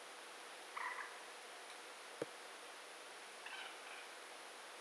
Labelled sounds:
Common Moorhen (Gallinula chloropus)
- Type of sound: call
- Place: Wijk bij Duurstede, Utrecht, Netherlands
- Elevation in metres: 4
- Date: 2019-04-07 03:58
- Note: Nocturnal call. Recorded from backyard. Olympus LS12. High pass filtered 0.6 kHz